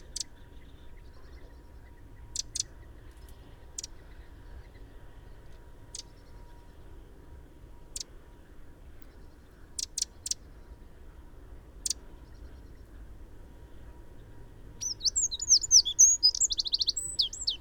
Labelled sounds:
Eurasian Wren (Troglodytes troglodytes)